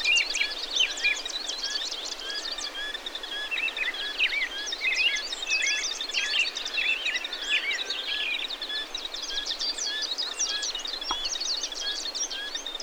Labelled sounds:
Killdeer (Charadrius vociferus)
- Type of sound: call